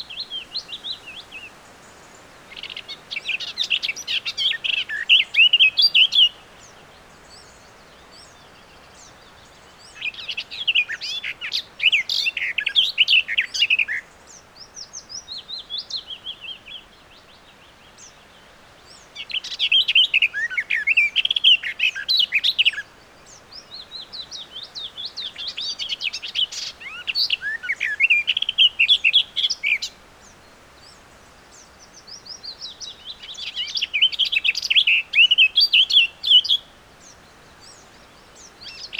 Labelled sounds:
Garden Warbler (Sylvia borin)